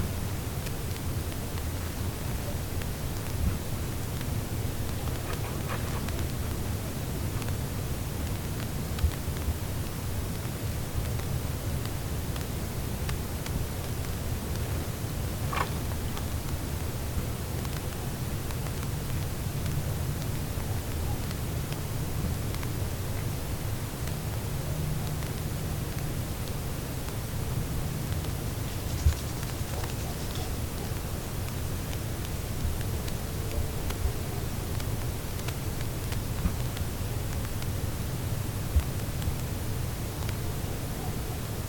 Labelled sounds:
Great Horned Owl (Bubo virginianus)
- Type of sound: call